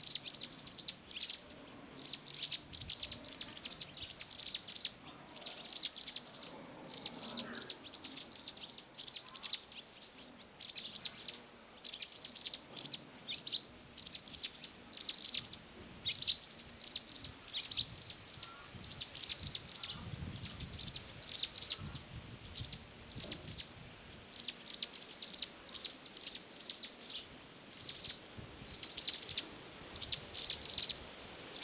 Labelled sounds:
Barn Swallow (Hirundo rustica)